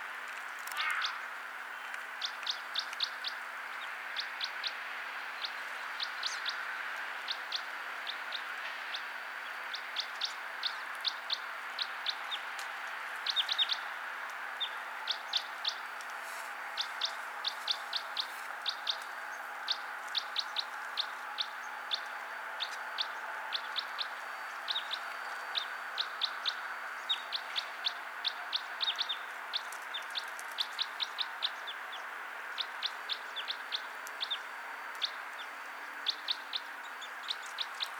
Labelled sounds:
Red Crossbill (Loxia curvirostra)
- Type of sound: call